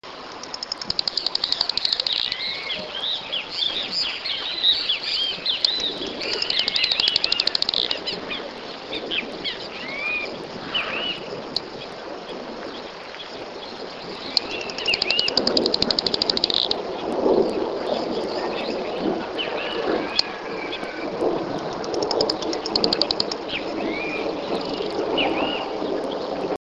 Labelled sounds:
Fork-tailed Flycatcher (Tyrannus savana)
- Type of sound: call, song
- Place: Parque Municipal Nove de Julho, São Paulo, SP, Brazil
- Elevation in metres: 760
- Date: 2008-09-13 08:55